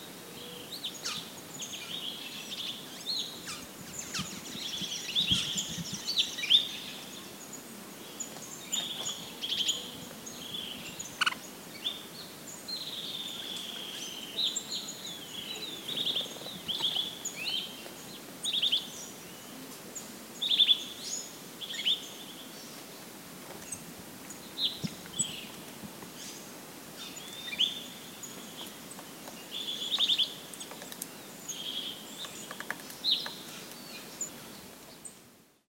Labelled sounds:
Thick-billed Euphonia (Euphonia laniirostris)